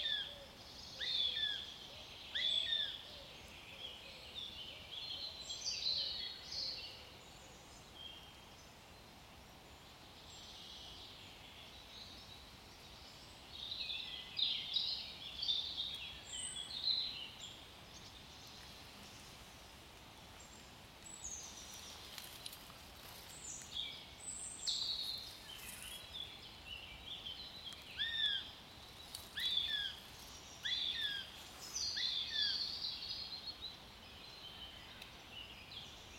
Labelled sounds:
Northern Goshawk (Accipiter gentilis)
- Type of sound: begging call